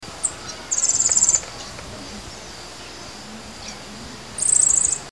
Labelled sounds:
Yellow-faced Grassquit (Tiaris olivaceus)
- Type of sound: song
- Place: Road to San Isidro, San Jose, Costa Rica
- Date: 1993-11-24